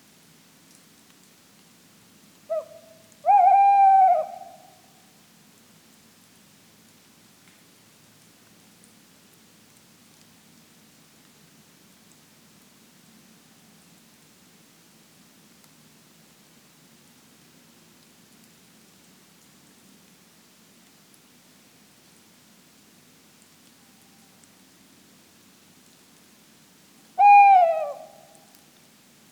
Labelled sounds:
Tawny Owl (Strix aluco)
- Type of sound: song